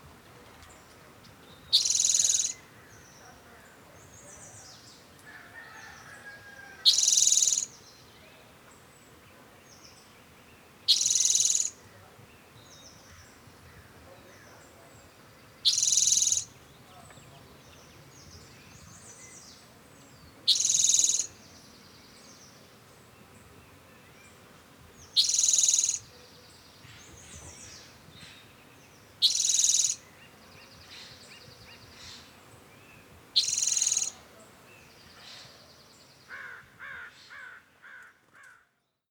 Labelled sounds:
Spotted Towhee (Pipilo maculatus)